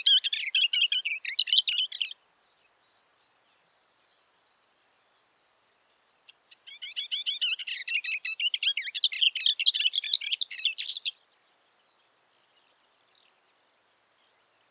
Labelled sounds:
Booted Warbler (Iduna caligata)
- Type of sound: song